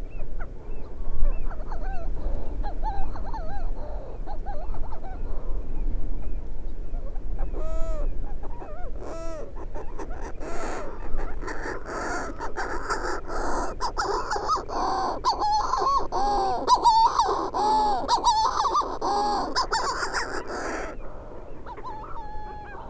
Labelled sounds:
Manx Shearwater (Puffinus puffinus)